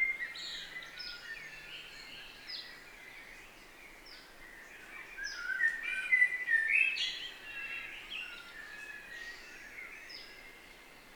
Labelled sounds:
Common Blackbird (Turdus merula)
- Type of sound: song